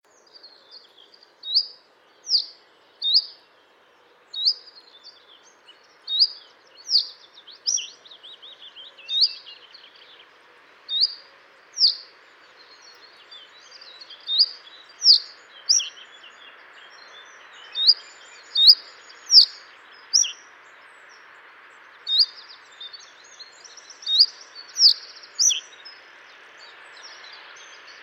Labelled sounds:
Common Reed Bunting (Emberiza schoeniclus)
- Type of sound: song
- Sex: male
- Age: adult
- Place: Geel, Antwerpen, Vlaanderen, Belgium
- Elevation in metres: 10
- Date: 2020-05-07 08:15